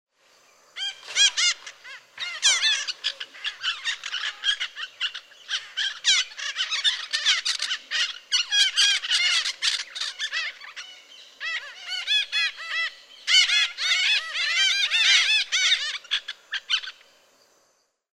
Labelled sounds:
Red-breasted Parakeet (Psittacula alexandri)
- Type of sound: call
- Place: Nameri Eco Camp, Assam, India
- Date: 2018-03-28 18:00